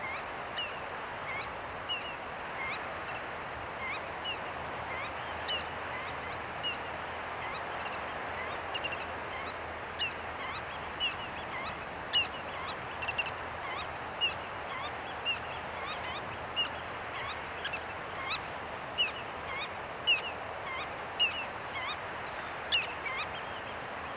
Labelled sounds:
Ruddy Turnstone (Arenaria interpres)